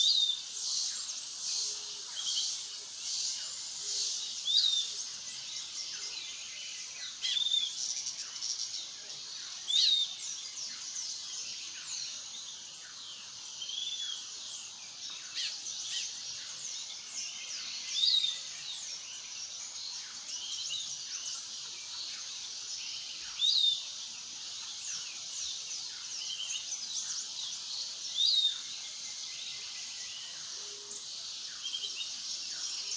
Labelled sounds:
Piratic Flycatcher (Legatus leucophaius)
- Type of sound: song